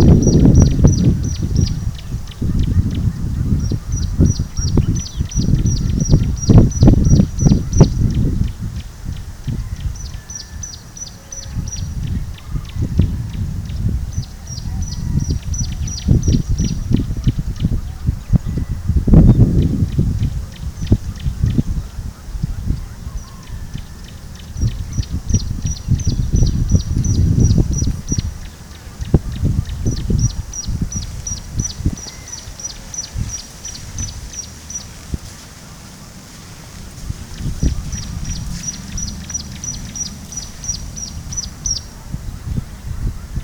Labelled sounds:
Tawny-flanked Prinia (Prinia subflava)
- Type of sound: song